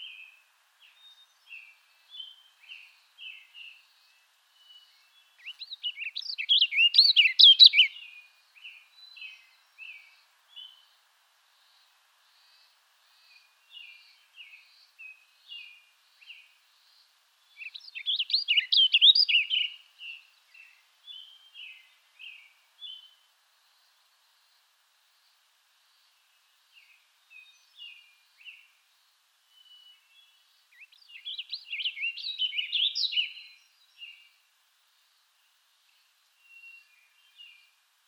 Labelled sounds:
Warbling Vireo (Vireo gilvus)
- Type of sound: song